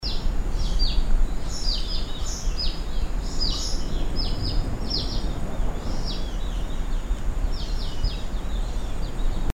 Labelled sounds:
Ranongga White-eye (Zosterops splendidus)
- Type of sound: call
- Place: Ranongga, Western Province, Solomon Islands
- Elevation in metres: 150
- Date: 2006-12-15 05:45
- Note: Tape ref. Edirol 16_1030